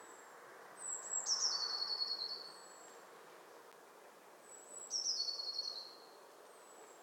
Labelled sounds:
Eurasian Blue Tit (Cyanistes caeruleus)
- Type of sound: song
- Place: Péruwelz, Hainaut, Wallonie, Belgium
- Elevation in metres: 50
- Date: 2021-01-31 15:00